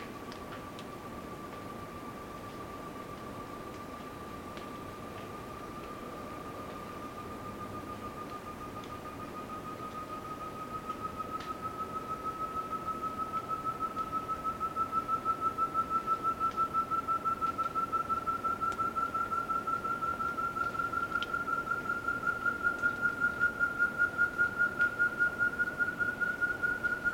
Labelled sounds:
Schwartz's Antthrush (Chamaeza turdina)
- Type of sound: song